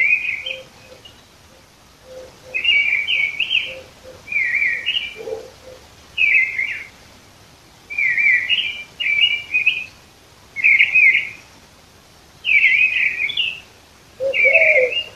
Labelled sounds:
Eurasian Collared Dove (Streptopelia decaocto)